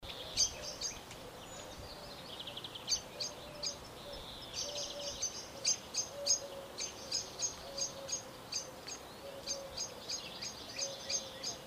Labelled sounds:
Common Blackbird (Turdus merula)
- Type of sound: alarm call, call
- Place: parque del alamillo, sevilla, andalucía, Spain
- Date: 2015-04-15